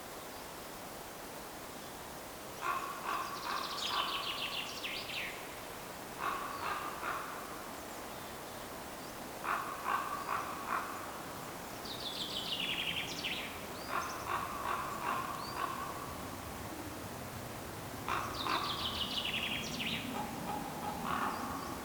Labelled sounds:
Northern Raven (Corvus corax)